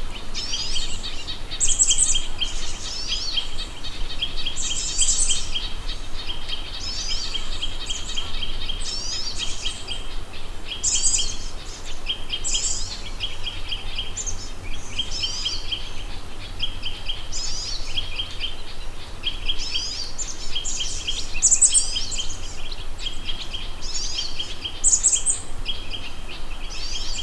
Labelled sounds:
Red Crossbill (Loxia curvirostra)
- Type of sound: call